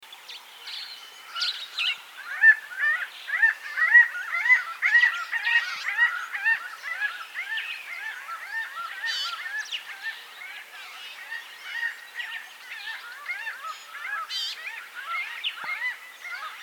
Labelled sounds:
Augur Buzzard (Buteo augur)
- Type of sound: song
- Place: Ndutu Safari Lodge, Ngorongoro, Arusha Region, Tanzania
- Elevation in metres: 1600
- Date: 2017-11-04 06:13